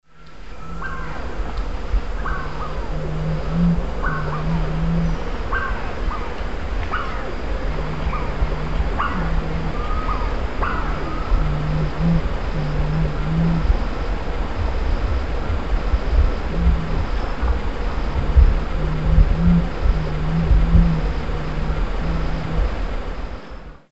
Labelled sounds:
Bare-faced Curassow (Crax fasciolata)
- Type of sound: song
- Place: Ruta Transpantaneira, Pantanal, Brazil
- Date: 1997-07-27